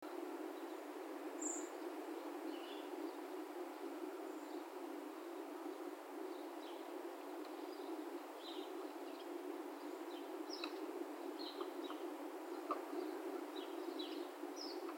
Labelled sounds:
House Sparrow (Passer domesticus)
- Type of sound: call, song
- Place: Bobingen / Schwettinger -in Bayern, Germany
- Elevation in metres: 516
- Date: 2020-01-25